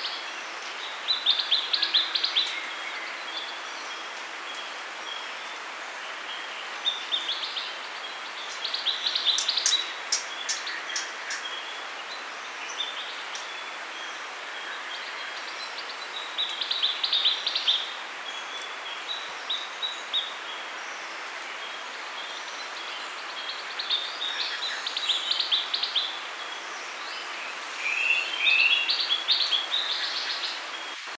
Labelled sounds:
Black-headed Apalis (Apalis melanocephala)
- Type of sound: song